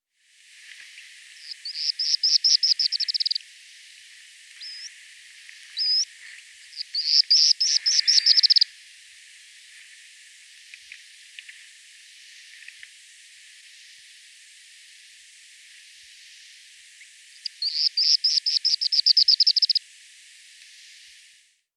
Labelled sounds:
Scribble-tailed Canastero (Asthenes maculicauda)
- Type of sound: song
- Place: Manu Andean Slope, Cuzco, Peru
- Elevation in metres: 1000
- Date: 1995-06-27 06:30
- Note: ID certainty 100%. (Archiv. tape 30 side A track 2 seq. A)